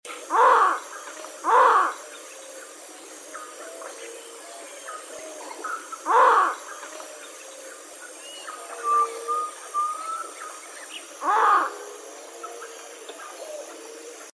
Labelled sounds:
Least Bittern (Ixobrychus exilis)
- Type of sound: alarm call, call
- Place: Projeto Formoso, BR-242, Formoso do Araguaia, Tocantins, Brazil
- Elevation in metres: 190
- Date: 2023-07-25 17:30